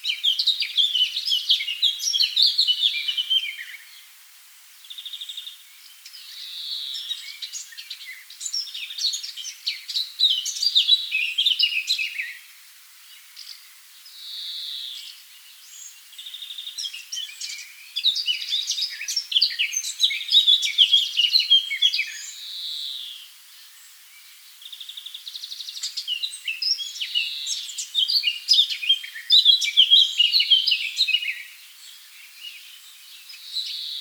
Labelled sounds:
Eurasian Blackcap (Sylvia atricapilla)
- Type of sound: song